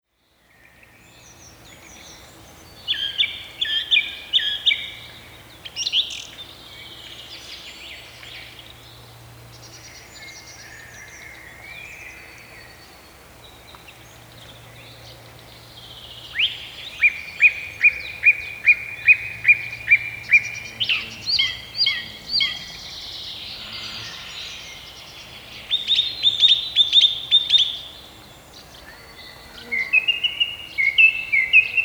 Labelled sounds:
Song Thrush (Turdus philomelos)
- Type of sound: song
- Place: Naturpark Stromberg-Heuchelberg, Baden-Württemberg, Germany
- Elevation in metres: 320
- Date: 2015-04-10